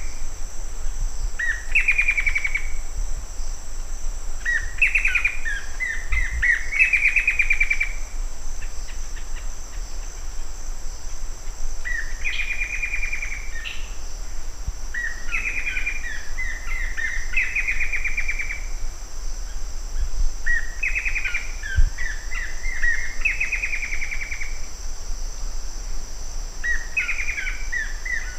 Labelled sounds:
Blackish Antbird (Cercomacroides nigrescens)